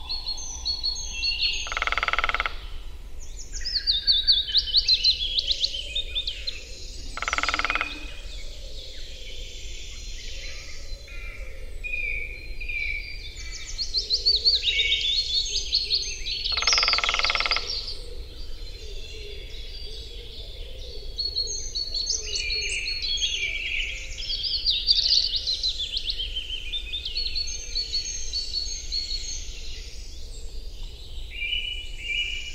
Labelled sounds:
Lesser Spotted Woodpecker (Dryobates minor)
- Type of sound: drumming
- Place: Trögden, Uppsala län, Sweden
- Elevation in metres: 10
- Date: 2020-05-12 07:07